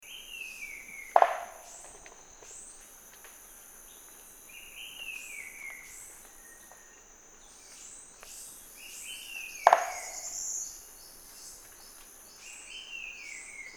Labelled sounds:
Crimson-bellied Woodpecker (Campephilus haematogaster)
- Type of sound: drumming
- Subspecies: splendens
- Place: La Union Road, 6.5 km NW of Alto Tambo, Esmeraldas, Ecuador
- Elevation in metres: 650
- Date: 2012-02-21 09:00
- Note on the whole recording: natural sound; from a male bird, drumming about halfway up a large dead tree